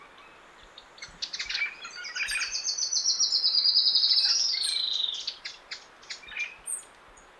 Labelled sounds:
Pale-legged Warbler (Myiothlypis signata)
- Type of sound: song
- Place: Siberia, Santa Cruz, Bolivia
- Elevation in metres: 2600
- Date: 2021-03-13 08:10